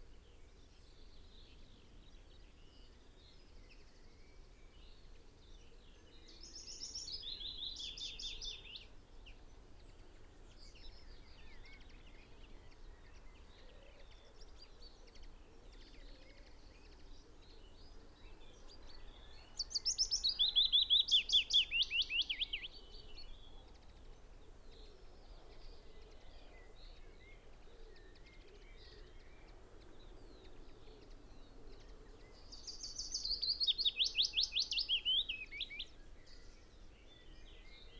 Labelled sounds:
Willow Warbler (Phylloscopus trochilus)
- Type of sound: song